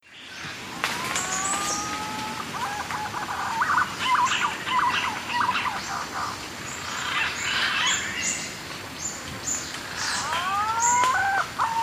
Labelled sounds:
Pink-necked Green Pigeon (Treron vernans)
- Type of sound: call
- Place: Ketam Quarry, Singapore
- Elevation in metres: 0
- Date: 2019-02-23 09:00